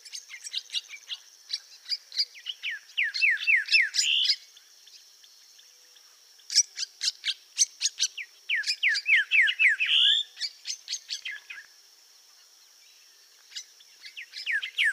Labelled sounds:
Blue-grey Saltator (Saltator coerulescens)